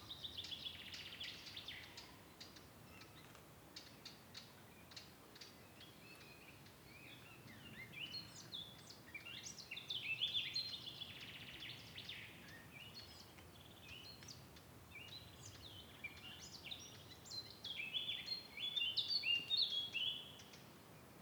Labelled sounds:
Eurasian Blackcap (Sylvia atricapilla)